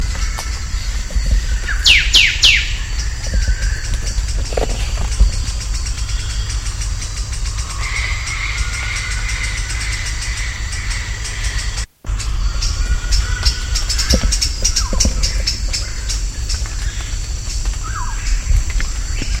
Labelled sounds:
Sooty Thicket Fantail (Rhipidura threnothorax)
- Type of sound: alarm call, song
- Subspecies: threnothorax
- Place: Kuala Kencana, Freeport, Papua, Indonesia
- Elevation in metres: 100
- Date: 1997-01-23 06:36